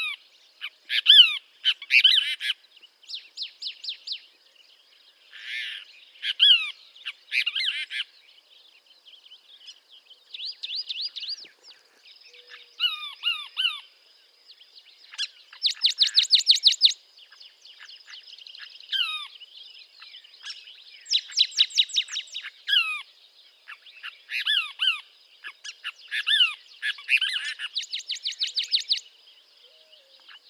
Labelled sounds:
Cassin's Kingbird (Tyrannus vociferans)
- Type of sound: dawn song